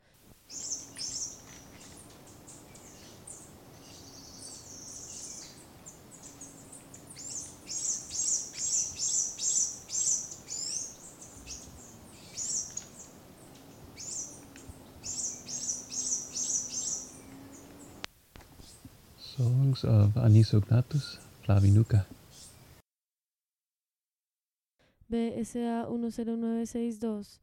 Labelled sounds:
Blue-winged Mountain Tanager (Anisognathus somptuosus)
- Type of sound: song
- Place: Nariño, Ricaurte, Reserva Natural La Planada, Al sur de Ricaurte, Colombia
- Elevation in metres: 1800
- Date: 1992-06-21